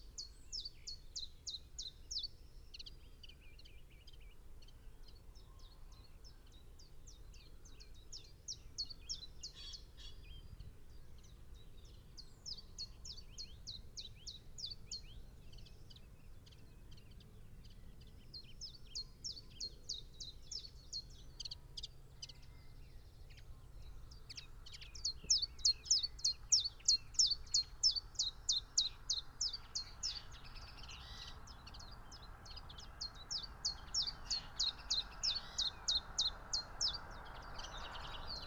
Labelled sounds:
Common Chiffchaff (Phylloscopus collybita)
- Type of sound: song